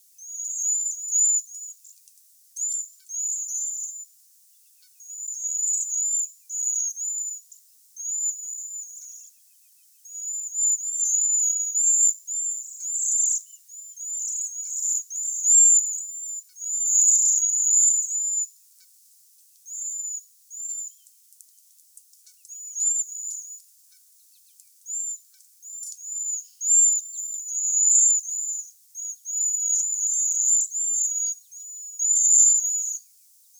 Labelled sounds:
Cedar Waxwing (Bombycilla cedrorum)